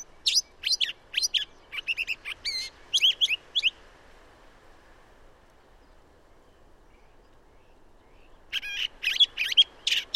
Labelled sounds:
Curve-billed Thrasher (Toxostoma curvirostre)
- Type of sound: song